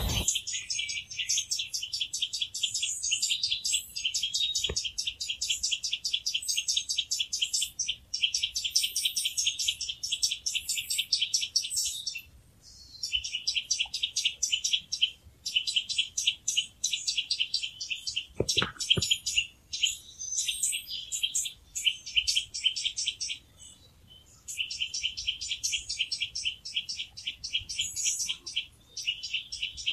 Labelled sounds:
Eurasian Nuthatch (Sitta europaea)
- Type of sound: call
- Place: Malo, Provincia di Vicenza, Veneto, Italy
- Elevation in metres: 400
- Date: 2020-06-25 11:30